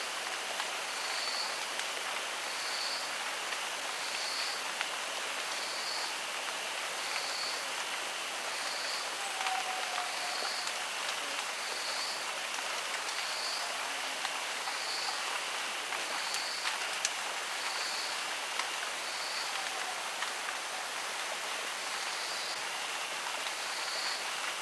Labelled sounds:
Yellow-legged Tinamou (Crypturellus noctivagus)
- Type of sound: song